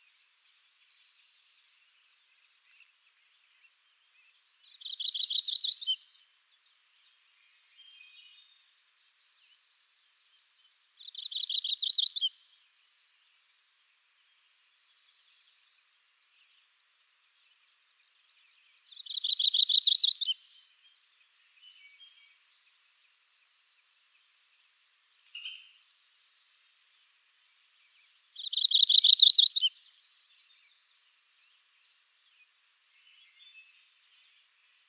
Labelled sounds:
Audubon's Warbler (Setophaga auduboni)
- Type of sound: song